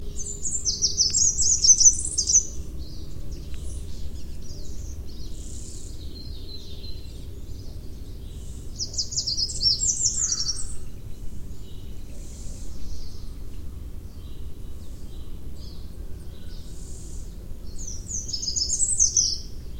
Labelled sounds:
Red Warbler (Cardellina rubra)
- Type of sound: song
- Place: Mex DF entrance Desierto de los Leones, Mexico
- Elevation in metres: 2900
- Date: 2014-02-23 08:30
- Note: Id by Dan Lane, and is right